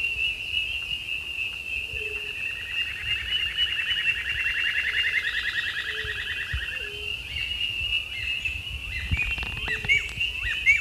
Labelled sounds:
Black-banded Woodcreeper (Dendrocolaptes picumnus)
- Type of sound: song